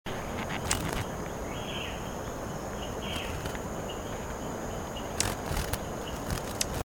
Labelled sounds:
Geoffroy's Daggerbill (Schistes geoffroyi)
- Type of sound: song
- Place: Peru San Pedro (i.e. Cock of the Rock Lodge), Manu Road (1500-1700), Peru
- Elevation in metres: 1200
- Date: 2011-11-11 08:00